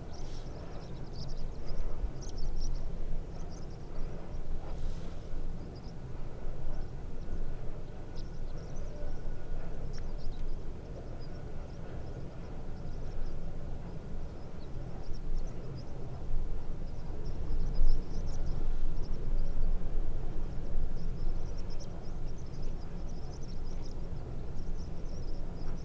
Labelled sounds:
Grey-crowned Rosy Finch (Leucosticte tephrocotis)